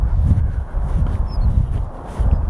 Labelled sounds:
Horned Lark (Eremophila alpestris)
- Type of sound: call, flight call
- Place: Griffith Park (near Los Angeles), Los Angeles County, California, United States
- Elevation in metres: 300
- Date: 2022-11-05 08:00